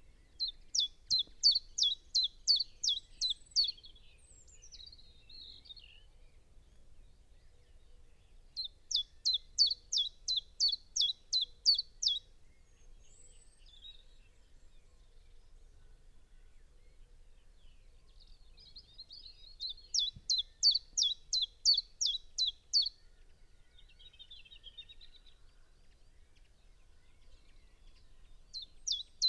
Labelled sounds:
Common Chiffchaff (Phylloscopus collybita)
- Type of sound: song